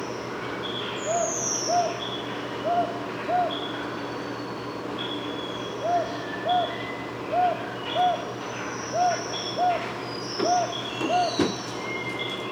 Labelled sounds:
Northern Boobook (Ninox japonica)
- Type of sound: song
- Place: Nuannuan, Taiwan
- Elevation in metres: 280
- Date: 2020-03-26 05:00